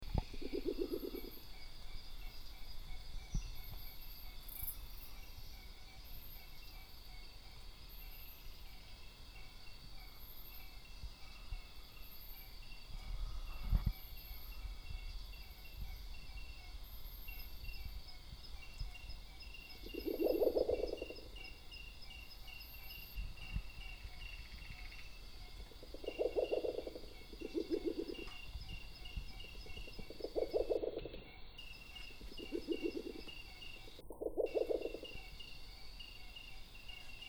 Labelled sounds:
Tawny-browed Owl (Pulsatrix koeniswaldiana)
- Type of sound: song
- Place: São Luiz do Paraitinga, São Paulo, Brazil
- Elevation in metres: 1000
- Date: 2011-11-13 01:00